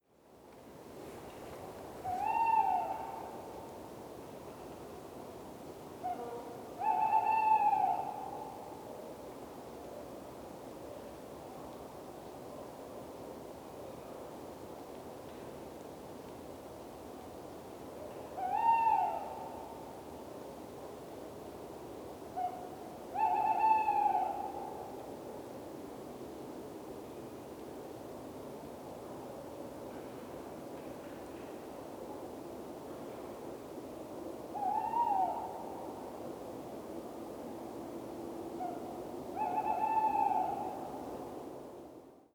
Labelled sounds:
Tawny Owl (Strix aluco)
- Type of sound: song
- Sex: male
- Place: ROD Browarnik (near Tychy), Tychy, śląskie, Poland
- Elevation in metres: 260
- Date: 2021-02-23 17:03